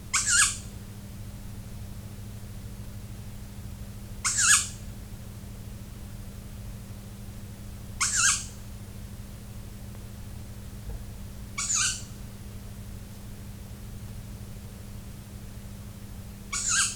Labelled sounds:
Tawny Owl (Strix aluco)
- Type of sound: begging call